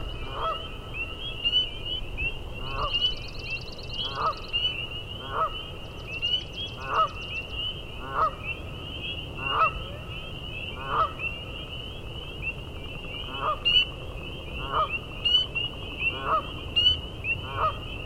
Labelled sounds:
Canada Goose (Branta canadensis)
- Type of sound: call
- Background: Swamp Sparrow (Melospiza georgiana), Spring Peeper (Pseudacris crucifer), Northern Leopard Frog (Rana/Lithobates pipiens)
- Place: L'Île-Bizard, Montreal, Quebec, Canada
- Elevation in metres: 30
- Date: 2014-05-06 00:59
- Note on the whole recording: Recorded off boardwalk in marsh. Recorded with Sennheiser ME66 /K6 and Olympus LS-14. Modifications: None